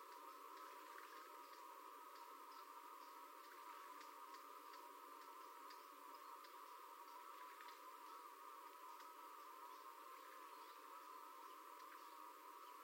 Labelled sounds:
Eurasian Blackcap (Sylvia atricapilla)